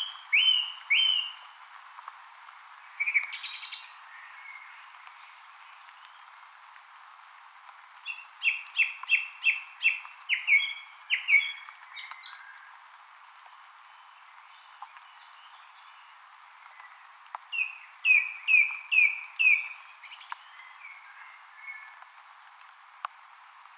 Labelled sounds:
Song Thrush (Turdus philomelos)
- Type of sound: song